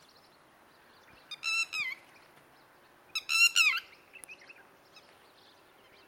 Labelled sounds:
Red-wattled Lapwing (Vanellus indicus)
- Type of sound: alarm call
- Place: Minab, Hormozgan Province, Iran
- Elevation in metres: 40
- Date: 2019-02-09 10:00